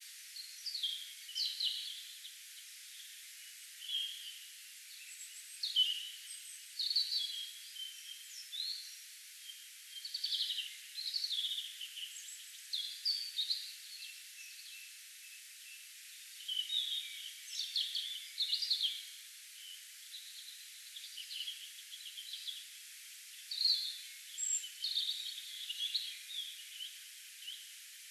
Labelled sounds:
European Robin (Erithacus rubecula)
- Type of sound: song
- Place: Near Neuburg an d. Donau, Germany
- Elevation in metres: 370
- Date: 2015-05-08 21:00
- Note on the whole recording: in mixed forest >>10 km south of 'Neuburg/Donau Bavaria Germany'<< sound was trapped ...."Vielen Dank an Hr. Maximilian R., der meinen recorder Vorort brachte!" -- "Song Thrush: song"